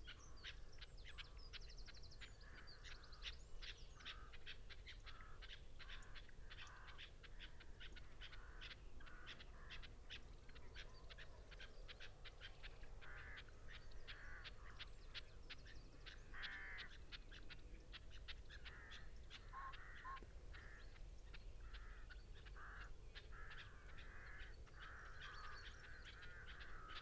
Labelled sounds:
Red-legged Partridge (Alectoris rufa)
- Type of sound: call